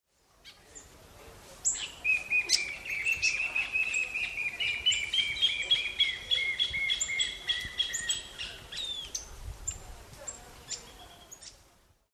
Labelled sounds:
Pacific Hornero (Furnarius cinnamomeus)
- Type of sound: song
- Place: Parque Nacional Machalilla, Manabí, Ecuador
- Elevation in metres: 70
- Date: 2013-07-11 14:30
- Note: Natural song, fairly common bird in this protected area and around. In this record three birds singing in the same time